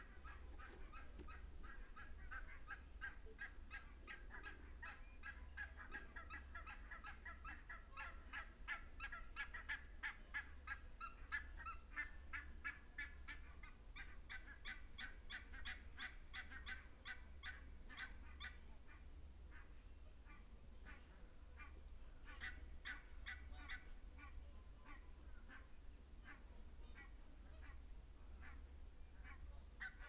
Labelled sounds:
Barnacle Goose (Branta leucopsis)
- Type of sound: call, flight call
- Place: Caerlaverock WWT, Dumfriesshire, Scotland, United Kingdom
- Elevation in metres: 10
- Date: 2022-01-31 07:17